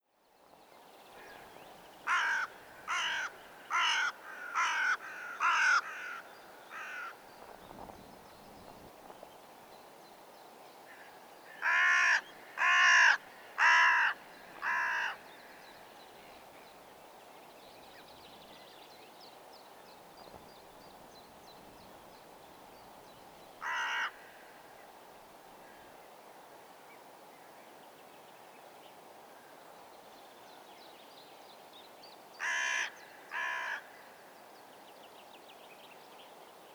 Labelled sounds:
Hooded Crow (Corvus cornix)
- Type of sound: call
- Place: Esiküla, Hiiu County, Estonia
- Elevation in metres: 0
- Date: 2022-05-15 05:30